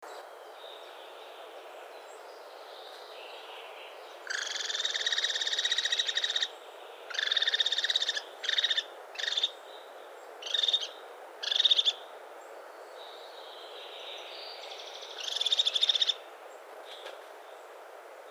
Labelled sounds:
European Crested Tit (Lophophanes cristatus)
- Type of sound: call, song
- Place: Fischach (near Augsburg), Schwaben, Bayern, Germany
- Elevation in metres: 500
- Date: 2016-06-29 11:00
- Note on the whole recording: in mixed forest --sound was trapped .(hab.2b) the Lophophanes cristatus is e.g. also to hear at: 1:09+1:42+1:59+2:13 --....at 0:31-0:35 is European Robin to hear ...vielen dank an 'katha u. ihren freund max', die meinen recorder vorort brachten!